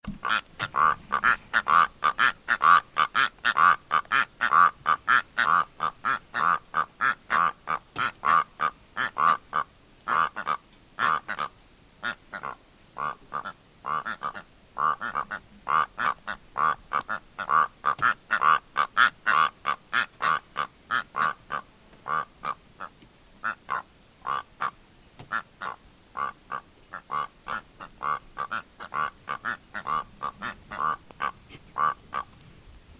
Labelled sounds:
Karoo Korhaan (Eupodotis vigorsii)
- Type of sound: call, duet
- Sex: female, male
- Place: Somerset East, Western District, Eastern Cape, South Africa
- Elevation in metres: 750
- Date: 2016-06-05 12:00
- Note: A pair seen calling from a flat open Karoo plain